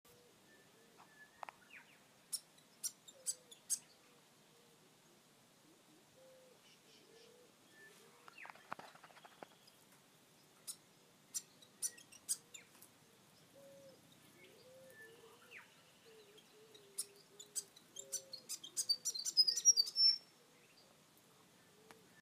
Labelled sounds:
Grey Fantail (Rhipidura albiscapa)
- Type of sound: call, song
- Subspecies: albicauda
- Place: Arumbera, Alice Springs Municipality, Northern Territory, Australia
- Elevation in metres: 700
- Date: 2014-05-16 09:25
- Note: Opportunistic iPhone recording. Mostly contact calls with a burst of song towards the end